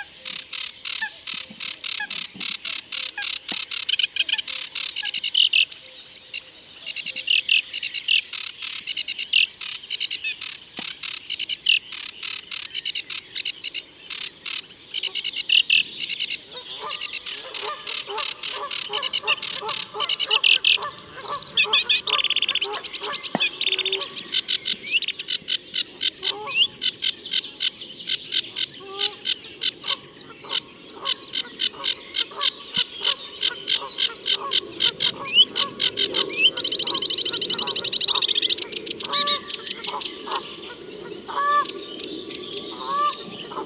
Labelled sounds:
Sedge Warbler (Acrocephalus schoenobaenus)
- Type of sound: song